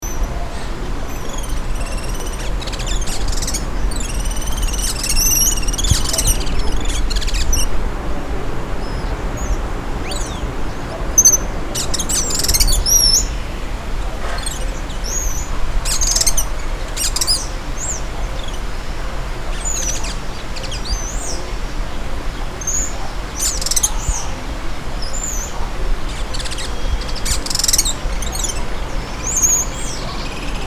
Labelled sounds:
Crested Becard (Pachyramphus validus)
- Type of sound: song
- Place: Santo Antônio do Salto, Ouro Preto, Minas Gerais, Brazil
- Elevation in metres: 750
- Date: 2013-11-14 11:01